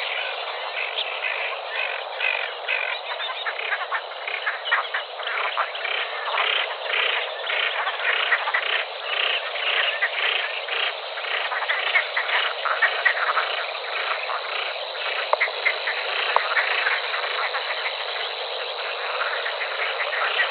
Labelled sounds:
Ferruginous Duck (Aythya nyroca)
- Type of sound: call